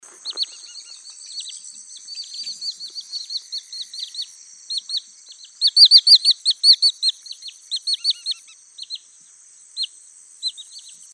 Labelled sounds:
Wood Sandpiper (Tringa glareola)
- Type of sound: flight call
- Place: Kalwelwa (plains), Northwestern Province, Zambia
- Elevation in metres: 1400
- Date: 2021-12-11